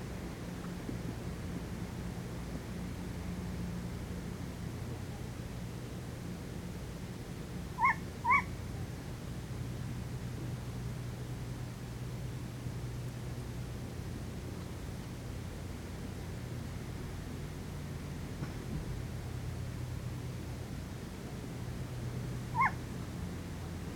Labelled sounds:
Tawny Owl (Strix aluco)
- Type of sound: call